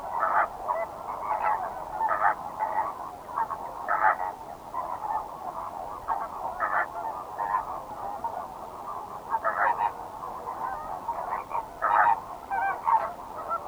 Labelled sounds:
Greater Flamingo (Phoenicopterus roseus)
- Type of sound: call